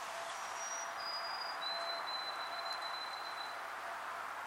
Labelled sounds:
White-throated Sparrow (Zonotrichia albicollis)
- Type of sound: song
- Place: Batchawana Bay Provincial Park, Ontario, Canada
- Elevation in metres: 180
- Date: 2014-05-10 10:40